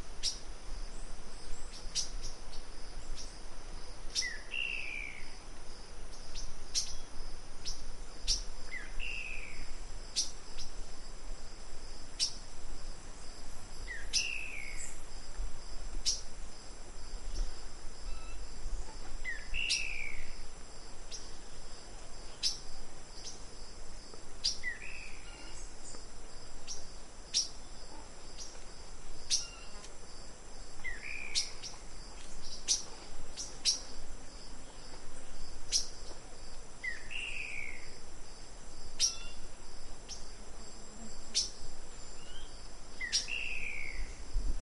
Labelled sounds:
Riparian Antbird (Cercomacroides fuscicauda)
- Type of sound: song